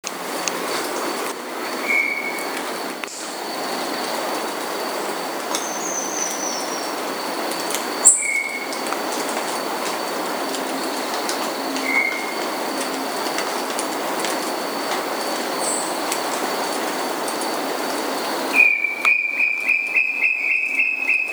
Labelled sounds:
Brown Tinamou (Crypturellus obsoletus)
- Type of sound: song
- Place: RPPN Serra Bonita, Camacan, Bahia., Brazil
- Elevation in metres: 850
- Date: 2015-07-27 07:17